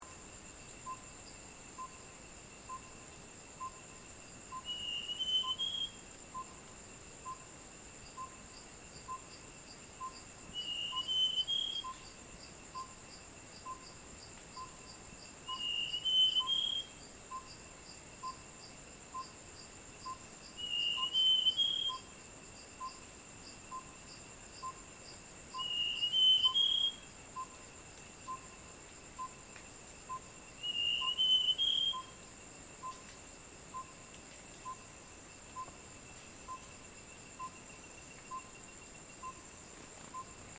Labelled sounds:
Grey-throated Tit-Flycatcher (Myioparus griseigularis)
- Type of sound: song
- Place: Cavalla Forest, Grand Gedeh, Liberia
- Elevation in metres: 240
- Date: 2013-02-25 13:30
- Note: Singing in response to playback. Same bird as XC144137. .WAV file available